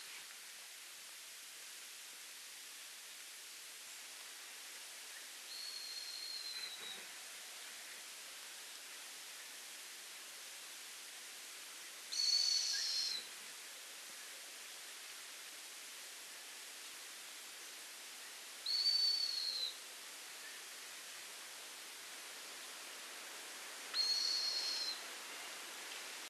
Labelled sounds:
Patagonian Tyrant (Colorhamphus parvirostris)
- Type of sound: call